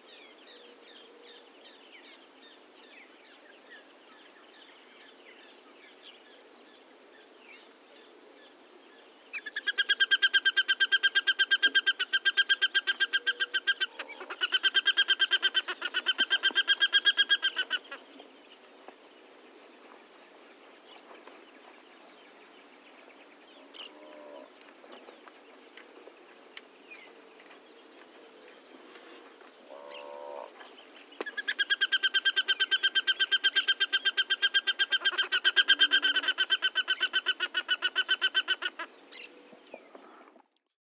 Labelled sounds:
Aplomado Falcon (Falco femoralis)
- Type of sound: alarm call